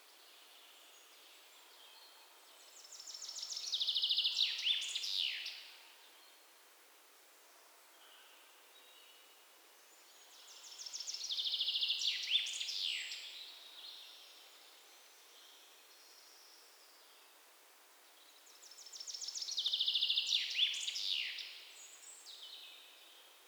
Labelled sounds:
Common Chaffinch (Fringilla coelebs)
- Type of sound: song